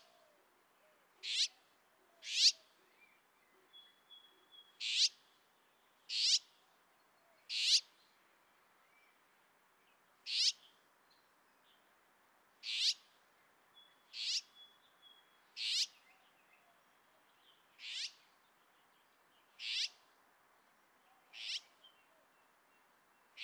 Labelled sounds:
Azure-winged Magpie (Cyanopica cyanus)